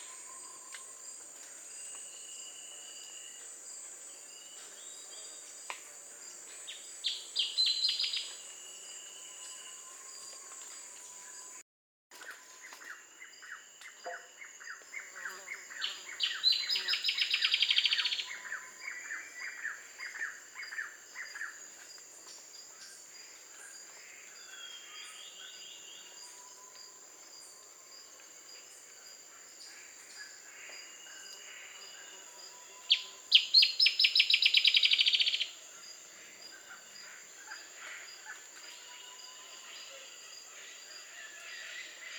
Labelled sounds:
Striated Antbird (Drymophila devillei)